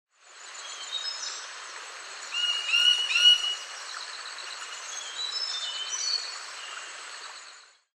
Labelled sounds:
Rufous Woodpecker (Micropternus brachyurus)
- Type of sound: call
- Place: Chinnar Wildlife Sanctuary--Chinnar, Tiruppur County, Tamil Nadu, India
- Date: 2017-04-16 8:00